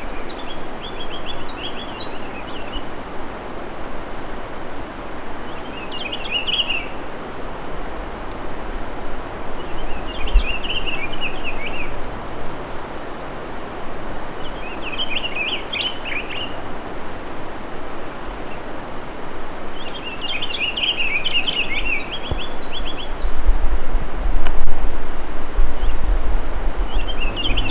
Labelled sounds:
Pine Grosbeak (Pinicola enucleator)
- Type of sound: song